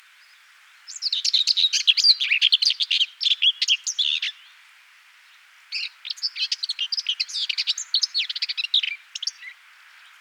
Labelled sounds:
Common Whitethroat (Curruca communis)
- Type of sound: song
- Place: Mainz-Bingen (near Ingelheim am Rhein), Rheinland-Pfalz, Germany
- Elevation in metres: 100
- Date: 2021-04-25 12:00